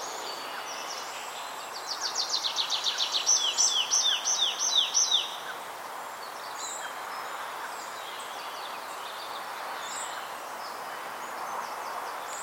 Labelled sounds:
Tree Pipit (Anthus trivialis)
- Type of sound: song